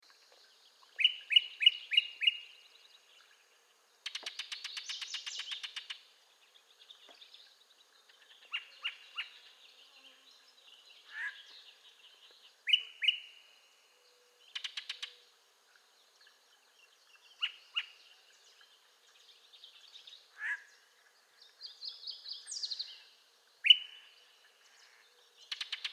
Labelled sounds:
Yellow-breasted Chat (Icteria virens)
- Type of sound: song
- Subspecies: auricollis
- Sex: male
- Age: adult
- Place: Leslie Canyon National Wildlife Refuge, Cochise County, Arizona, United States
- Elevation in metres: 1400
- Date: 2022-07-29 07:09
- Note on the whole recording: exposed perch 20 m up on top of a Velvet Ash, the tallest tree around